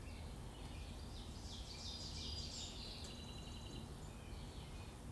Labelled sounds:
Ovenbird (Seiurus aurocapilla)
- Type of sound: song
- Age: adult
- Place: 3914 McKinley Street NW (Home 2022-Present), United States
- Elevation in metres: 100
- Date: 2023-05-09 14:46